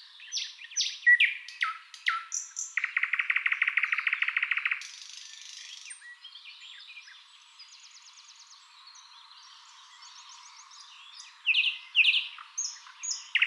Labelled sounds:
Thrush Nightingale (Luscinia luscinia)
- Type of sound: song